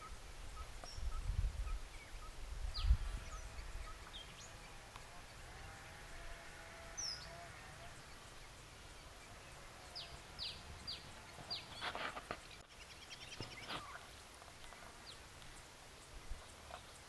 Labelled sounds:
Gurney's Sugarbird (Promerops gurneyi)
- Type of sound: call